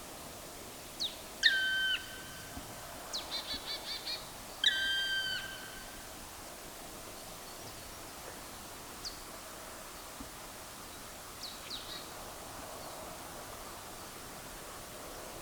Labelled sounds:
Black Woodpecker (Dryocopus martius)